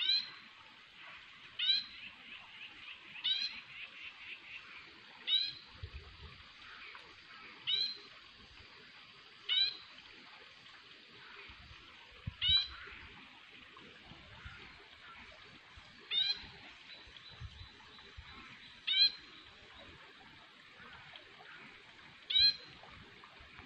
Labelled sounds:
Grey-backed Camaroptera (Camaroptera brevicaudata)
- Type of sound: call